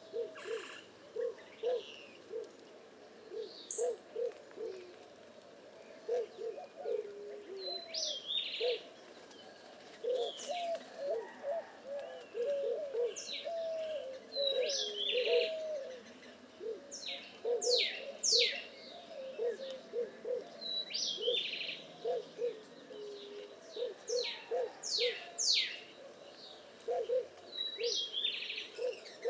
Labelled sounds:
Russet-crowned Motmot (Momotus mexicanus)